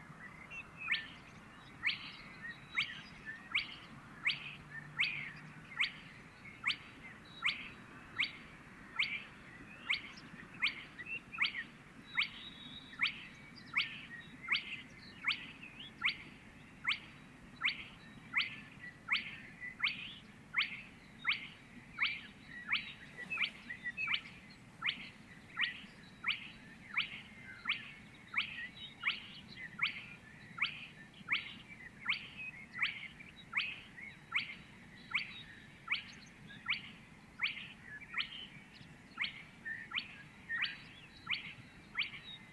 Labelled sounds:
Spotted Crake (Porzana porzana)
- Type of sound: song